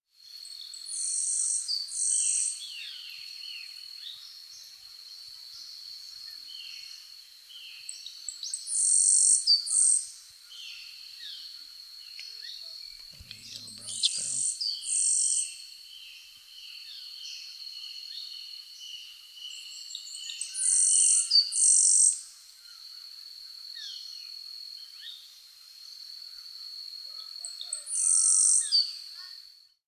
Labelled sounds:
Yellow-browed Sparrow (Ammodramus aurifrons)
- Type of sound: song
- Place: Villa Rica Coffee plantations, Pasco, Peru
- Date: 2008-08-02 06:45
- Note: ID certainty 100%. (Archiv. tape 535 side A track 127 seq. A)